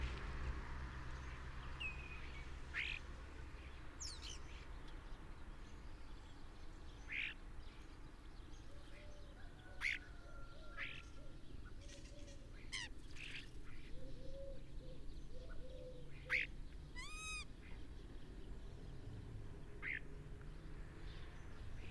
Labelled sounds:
Common Starling (Sturnus vulgaris)
- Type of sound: call, song
- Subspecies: vulgaris
- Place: Ryedale District (near Helperthorpe), North Yorkshire, England, United Kingdom
- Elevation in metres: 80
- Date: 2018-12-26 10:27